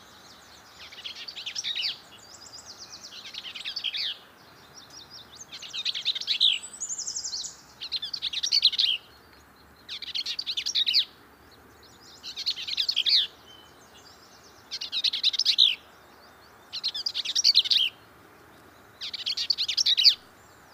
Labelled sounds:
Bell's Vireo (Vireo bellii)